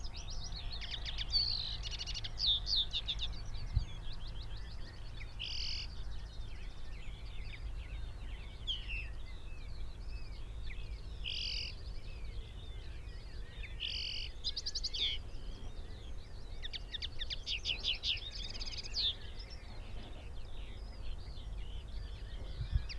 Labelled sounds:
Willow Warbler (Phylloscopus trochilus)
- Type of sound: song